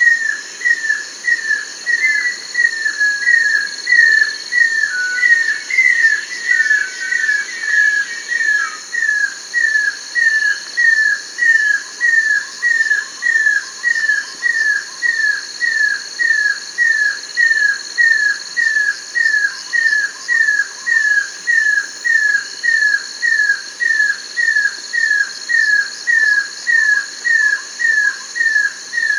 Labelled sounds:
Black-throated Wren-Babbler (Turdinus atrigularis)
- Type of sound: song